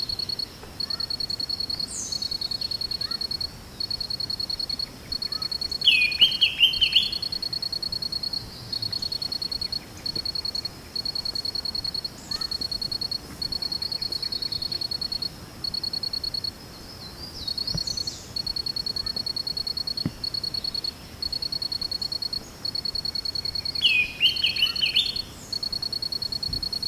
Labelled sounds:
Greenish Schiffornis (Schiffornis virescens)
- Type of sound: song